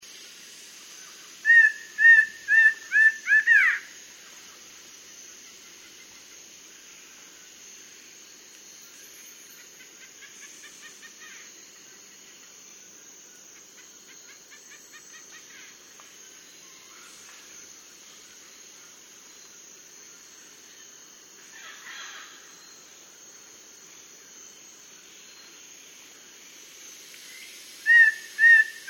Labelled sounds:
Mouse-colored Antshrike (Thamnophilus murinus)
- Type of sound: song
- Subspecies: murinus
- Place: São Gabriel da Cachoeira, Amazonas, Brazil
- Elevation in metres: 70
- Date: 2004-08-05 07:34